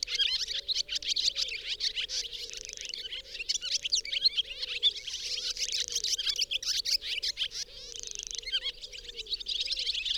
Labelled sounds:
Barn Swallow (Hirundo rustica)